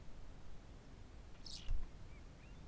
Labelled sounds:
Common Starling (Sturnus vulgaris)
- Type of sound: call
- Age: adult
- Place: Rùm, Highland Council, Scotland, United Kingdom
- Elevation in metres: 10
- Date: 2021-07-07 10:00